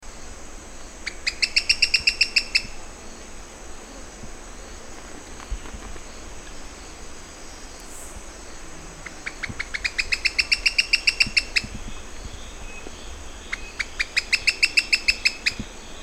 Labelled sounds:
Long-crested Pygmy Tyrant (Lophotriccus eulophotes)
- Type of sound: song
- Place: Rio Branco, Acre, Brazil
- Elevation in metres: 170
- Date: 2013-10-10 10:00